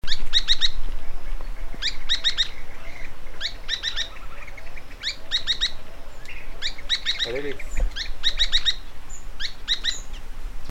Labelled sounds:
Spix's Spinetail (Synallaxis spixi)
- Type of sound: song
- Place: Sao Bernardo, lower Pico da Caledônia, Nova Friburgo, RJ, Brazil
- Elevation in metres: 1500
- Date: 2014-08-21 13:40